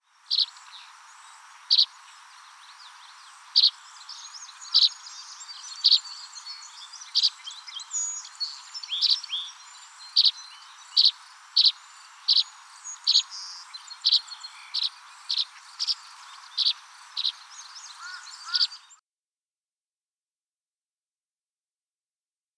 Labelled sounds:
Tree Swallow (Tachycineta bicolor)
- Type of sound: begging call
- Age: juvenile
- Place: Exton Park, Chester, Pennsylvania, United States
- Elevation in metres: 100
- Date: 2013-07-13 09:30
- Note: Juveniles perched in a small ornamental tree on a playground adjacent to a wetland. Adult birds were observed feeding them. Olympus LS-10S with wind jammer. High pass filter